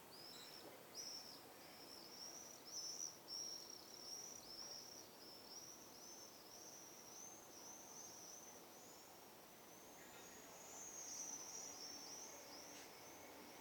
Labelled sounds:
Common Swift (Apus apus)
- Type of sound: flight call
- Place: Choisy le Roi, France
- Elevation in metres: 40
- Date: 2023-07-10 22:00